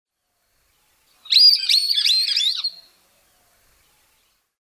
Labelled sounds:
Scimitar-billed Woodcreeper (Drymornis bridgesii)
- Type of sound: song
- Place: Estancia El Potrero (casco), Gualeguaychu_Entre Rios, Argentina